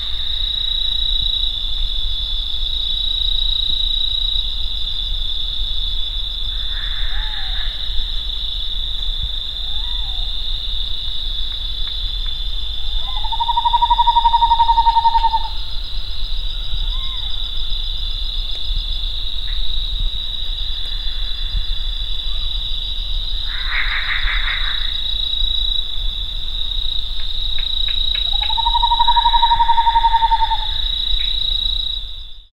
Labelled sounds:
'Santa Marta' Screech-Owl (Megascops sp)
- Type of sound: Song